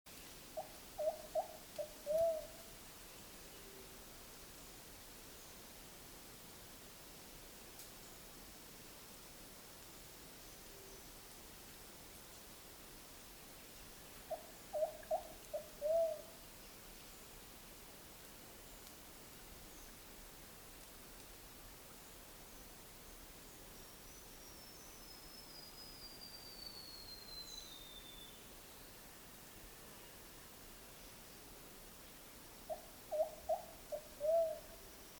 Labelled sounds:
Plumbeous Pigeon (Patagioenas plumbea)
- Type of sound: song
- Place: Atibaia, SP, Brazil
- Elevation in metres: 800
- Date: 2013-08-23 09:30